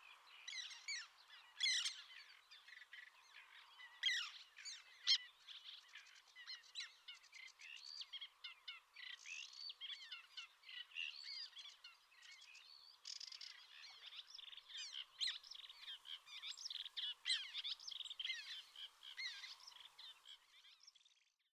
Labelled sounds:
Black Tern (Chlidonias niger)